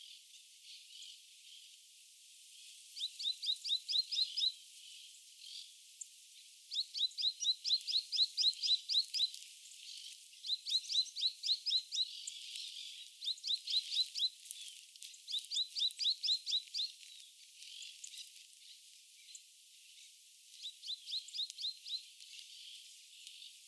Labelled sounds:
Masked Gnatcatcher (Polioptila dumicola)
- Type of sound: song